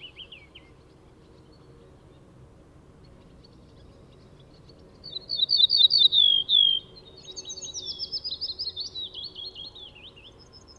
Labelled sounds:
Ortolan Bunting (Emberiza hortulana)